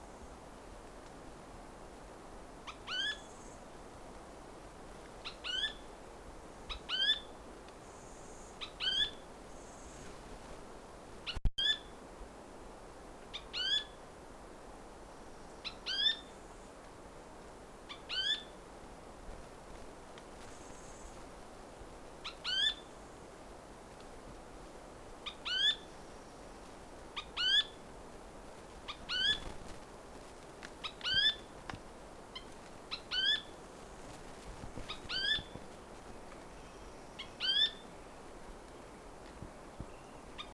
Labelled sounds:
Rufous Spinetail (Synallaxis unirufa)
- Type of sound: song
- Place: Ibagué, Tolima, Colombia
- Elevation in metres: 2600
- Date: 2019-07-12 07:00